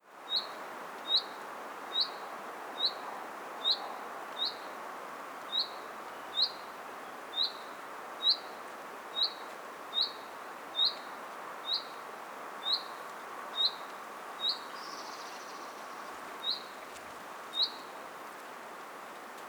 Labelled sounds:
Common Chaffinch (Fringilla coelebs)
- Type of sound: call
- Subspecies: coelebs
- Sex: male
- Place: Mercantour National Park (near Breil-sur-Roya), Alpes-Maritimes, Provence-Alpes-Côte d'Azur, France
- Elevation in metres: 500
- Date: 2015-04-05 12:30
- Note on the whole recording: High pass filter (1500Hz, 6dB)